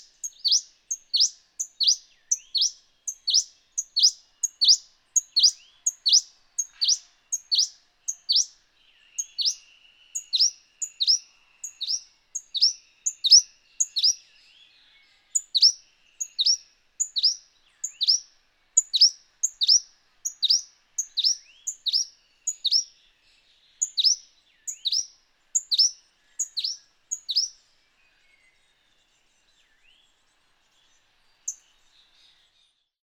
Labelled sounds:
Western Crowned Warbler (Phylloscopus occipitalis)